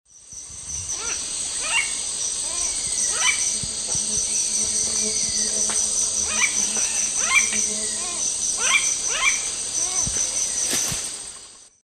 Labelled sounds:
Red-fan Parrot (Deroptyus accipitrinus)
- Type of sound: call, calls
- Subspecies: accipitrinus
- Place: Pastaza: Kapawi area, left bank Río Pastaza, Ecuador
- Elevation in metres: 250